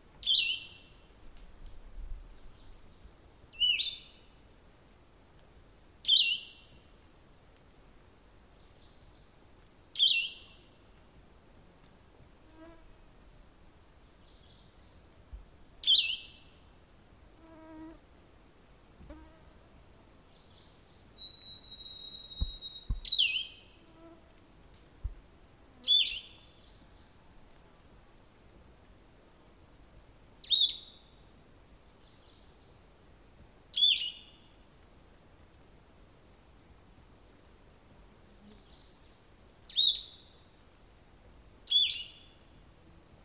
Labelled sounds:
Blue-headed Vireo (Vireo solitarius)
- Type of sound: song